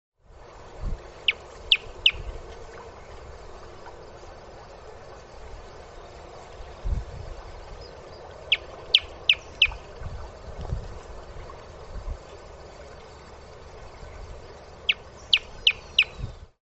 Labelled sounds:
Band-tailed Hornero (Furnarius figulus)
- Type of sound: call
- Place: São José dos Campos, São Paulo, Brazil
- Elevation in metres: 550
- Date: 2011-05-27 10:00